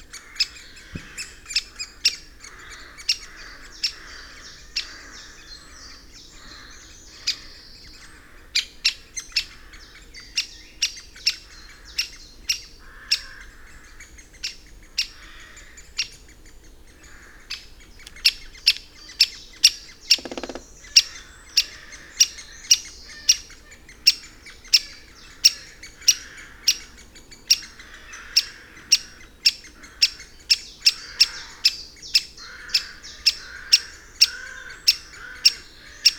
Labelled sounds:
Great Spotted Woodpecker (Dendrocopos major)